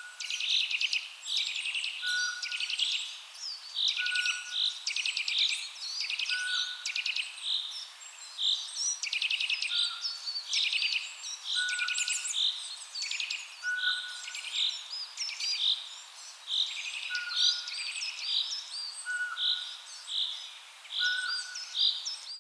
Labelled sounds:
Eurasian Pygmy Owl (Glaucidium passerinum)
- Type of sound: song